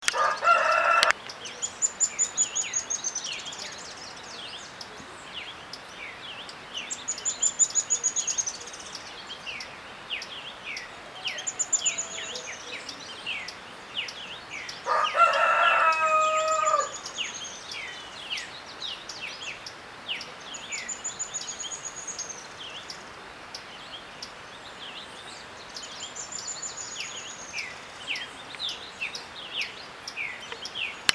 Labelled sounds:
Ash-browed Spinetail (Cranioleuca curtata)
- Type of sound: song
- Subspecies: curtata
- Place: Albán, Cundinamarca, Colombia
- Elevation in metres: 1600
- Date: 2013-02-18 06:00
- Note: Individual observed in secondary forest in lemon tree